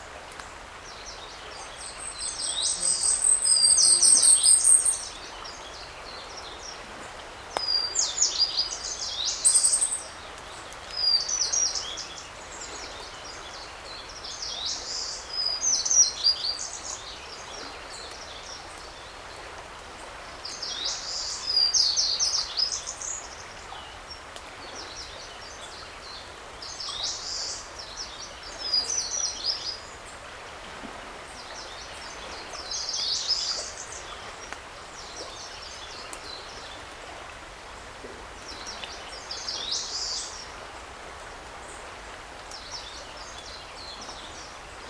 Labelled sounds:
Asian Stubtail (Urosphena squameiceps)
- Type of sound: song